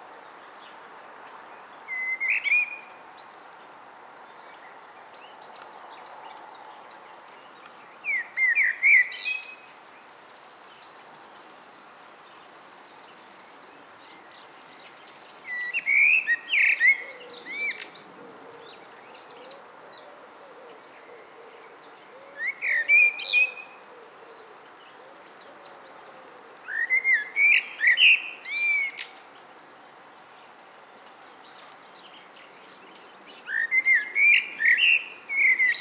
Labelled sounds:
Common Blackbird (Turdus merula)
- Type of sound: song